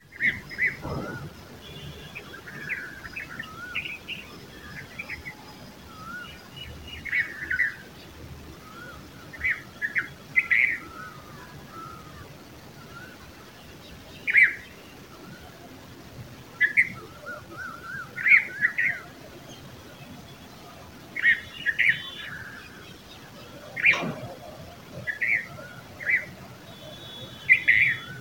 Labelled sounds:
Red-vented Bulbul (Pycnonotus cafer)
- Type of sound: call, song
- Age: adult
- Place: Medavakkam Koot Road (near Chennai), Kanchipuram, Tamil Nadu, India
- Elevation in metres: 20
- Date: 2020-06-23 07:00
- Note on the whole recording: Bird calling during courtship